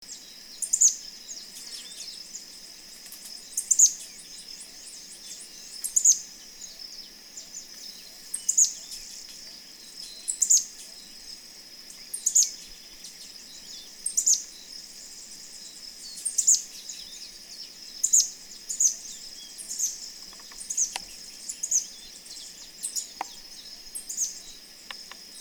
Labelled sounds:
Grassland Yellow Finch (Sicalis luteola)
- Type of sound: call
- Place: Montanha, Espírito Santo, Brazil
- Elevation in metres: 190
- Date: 2018-03-01 07:00
- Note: FCF2422 - Fonoteca Casa da Floresta